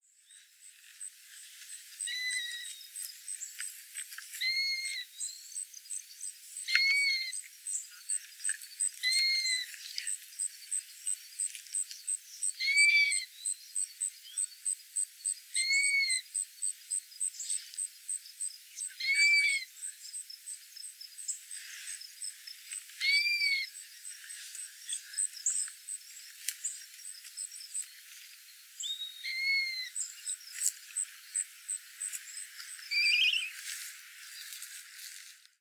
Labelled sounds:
Dusky-capped Flycatcher (Myiarchus tuberculifer)
- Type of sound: call
- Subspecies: lawrenceii
- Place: Pedernales Falls State Park, near the bird blind, Blanco County, Texas, United States
- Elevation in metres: 300
- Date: 2014-10-28 11:36
- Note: Bird is first record for central Texas. First found 3 days ago. Bird was hanging low in brush, skulking or just sitting, not seen to be moving much, but in the general area for at lest an hour. Vocalizing every 5 or 10 minutes. Weather fair but overcast